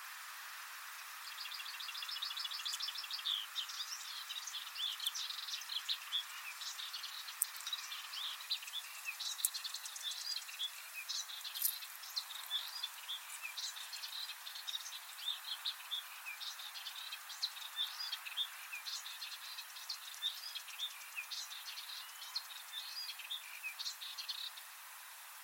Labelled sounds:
Melodious Warbler (Hippolais polyglotta)